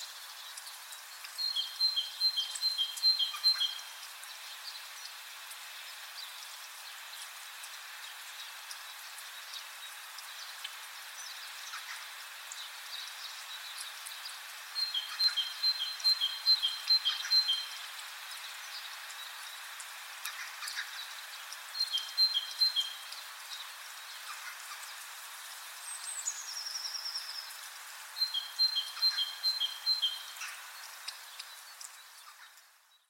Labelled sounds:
Great Tit (Parus major)
- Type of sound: song